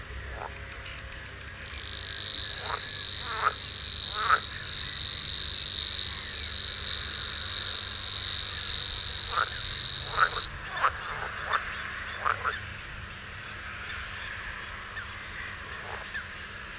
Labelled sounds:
Savi's Warbler (Locustella luscinioides)
- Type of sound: song
- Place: Sundet (Faaborg Midtfyn) (near Faaborg), Faaborg-Midtfyn Municipality, Region of Southern Denmark, Denmark
- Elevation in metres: 0
- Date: 2006-06-10 23:00